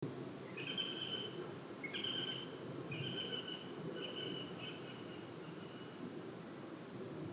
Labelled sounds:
Grey-headed Woodpecker (Picus canus)
- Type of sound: flight call
- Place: Augsburg, Siebentischwald, east of past Behringer Hof, Germany
- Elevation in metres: 500
- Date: 2017-07-22 20:00